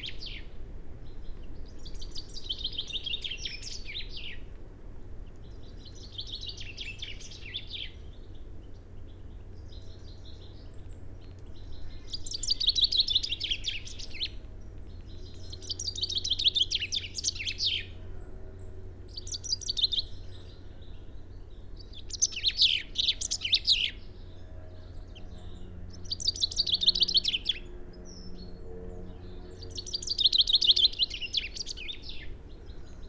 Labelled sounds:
Common Chaffinch (Fringilla coelebs)
- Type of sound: song